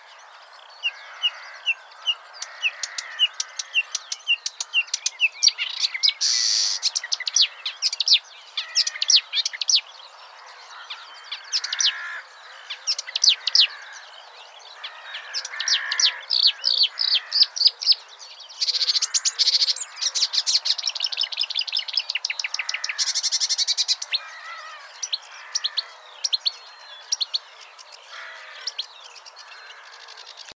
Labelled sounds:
Marsh Warbler (Acrocephalus palustris)
- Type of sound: song